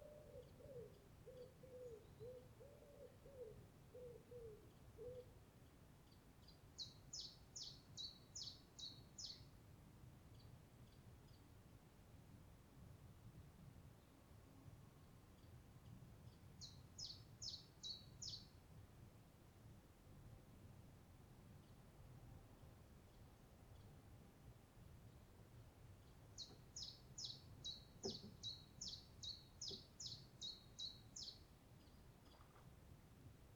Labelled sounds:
Common Chiffchaff (Phylloscopus collybita)